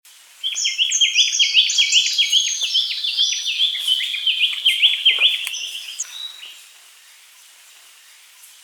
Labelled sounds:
Dark Newtonia (Newtonia amphichroa)
- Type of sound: song
- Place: Bemenavika, Madagascar
- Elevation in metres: 1700
- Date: 2012-10-17